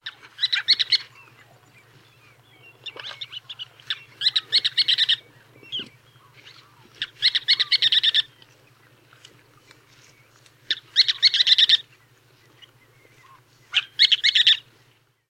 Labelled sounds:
Ruddy Turnstone (Arenaria interpres)
- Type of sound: alarm call
- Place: Rihtniemi, Pyhäranta, Southwestern Finland, Finland
- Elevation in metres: 0
- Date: 2011-06-17 07:00